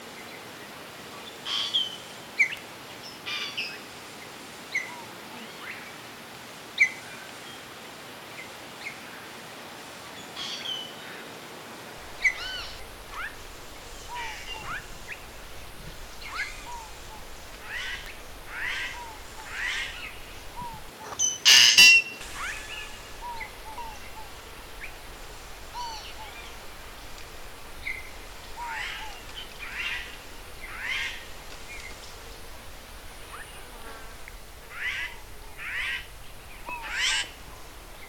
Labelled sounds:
Mexican Cacique (Cassiculus melanicterus)
- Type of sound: call
- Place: Zipolite, Oaxaca, Mexico
- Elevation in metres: 0
- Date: 2001-03-15 09:00
- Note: ID certainty 100%. (Archiv. tape 123 side A track 17 seq. B)